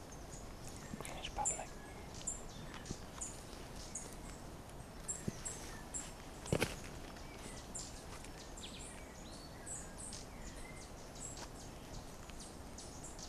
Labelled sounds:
Buff-thighed Puffleg (Haplophaedia assimilis)
- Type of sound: call